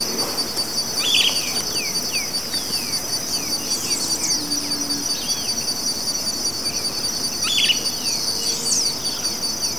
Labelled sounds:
Boat-billed Flycatcher (Megarynchus pitangua)
- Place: General Obligado, Santa Fe, Argentina
- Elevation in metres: 60
- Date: 2020-12-07 09:30